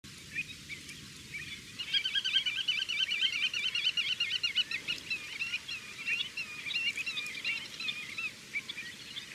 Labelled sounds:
Black-tailed Godwit (Limosa limosa)
- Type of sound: song
- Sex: male
- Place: salinas de bonanza, sanlúcar de barrameda, cádiz, andalucía, Spain
- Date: 2016-06-18
- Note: Grabado por audiotrampeo al amanecer en zona de salinas